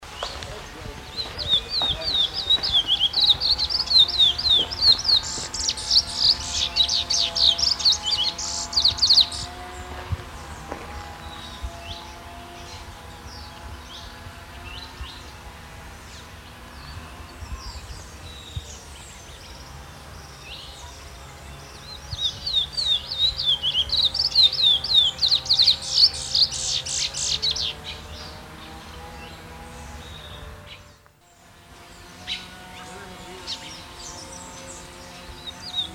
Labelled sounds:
Thick-billed Seed Finch (Sporophila funerea)
- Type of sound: song
- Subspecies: funerea
- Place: Esmeraldas: ca.1.5 km N Sapayo, Ecuador
- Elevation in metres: 170
- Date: 2007-03-26 11:30